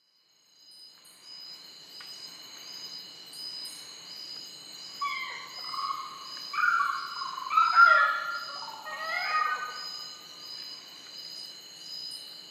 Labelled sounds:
Orange-footed Scrubfowl (Megapodius reinwardt)
- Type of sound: song
- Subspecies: yorki
- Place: Old Coen Track, Iron Range National Park, Queensland, Australia
- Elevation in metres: 40
- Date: 2018-08-29 03:00